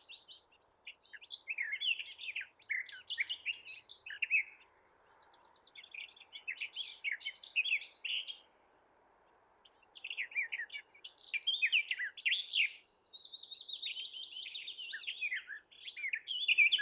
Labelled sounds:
Garden Warbler (Sylvia borin)
- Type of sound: song